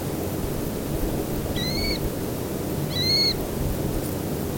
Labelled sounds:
Little Grebe (Tachybaptus ruficollis)
- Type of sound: call, nocturnal flight call, weeh call
- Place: Sant'Agata bolognese, Città Metropolitana di Bologna, Emilia-Romagna, Italy
- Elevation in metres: 20
- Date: 2021-03-29 04:00